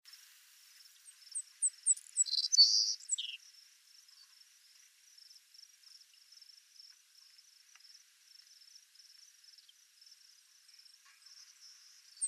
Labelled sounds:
Savannah Sparrow (Passerculus sandwichensis)
- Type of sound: song
- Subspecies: nevadensis
- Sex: male
- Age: adult
- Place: Ruby Lake National Wildlife Refuge, Elko County, Nevada, United States
- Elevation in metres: 1800
- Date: 2018-06-10 08:45
- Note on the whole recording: in grass at edge of marsh; metal sign rattling in wind; individual no 1 recorded on this date